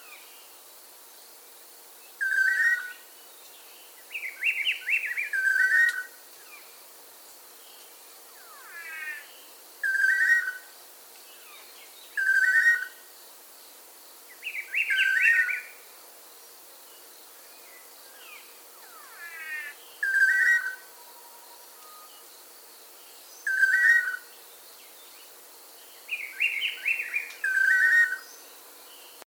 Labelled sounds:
Long-tailed Manakin (Chiroxiphia linearis)